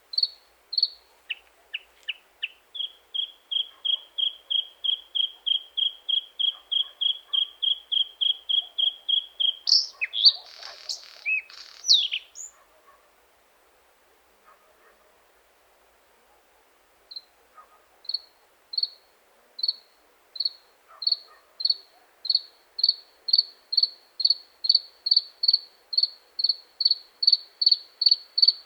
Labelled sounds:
Bluethroat (Luscinia svecica)
- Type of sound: song